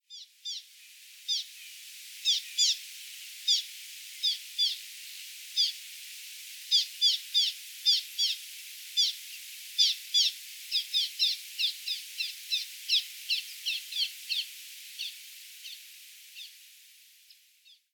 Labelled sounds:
Common Waxbill (Estrilda astrild)
- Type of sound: call
- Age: adult
- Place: City of Matlosana, Southern DC, North West, South Africa
- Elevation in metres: 1300
- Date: 2020-03-02 15:00
- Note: Bird calling from shrubbery next to road. Noise reduced